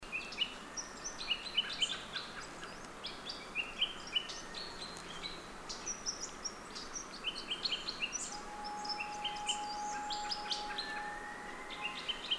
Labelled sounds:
Red Crossbill (Loxia curvirostra)
- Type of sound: call, song
- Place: Rocky Point Bird Observatory, Metchosin, Vancouver Island, BC, Canada
- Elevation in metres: 0
- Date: 2014-08-01 10:30